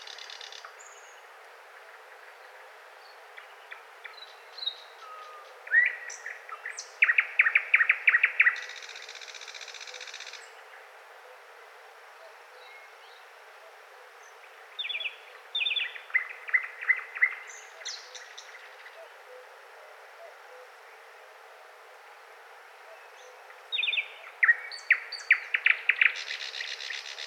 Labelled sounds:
Thrush Nightingale (Luscinia luscinia)
- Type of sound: song